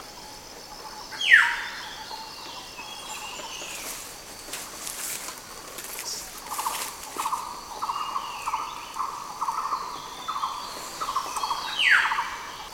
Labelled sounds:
Black-hooded Oriole (Oriolus xanthornus)
- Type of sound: call
- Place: River side, Nameri National Park, Assam, India
- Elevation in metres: 100
- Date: 2017-02-25 09:00
- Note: Along Bhoreli River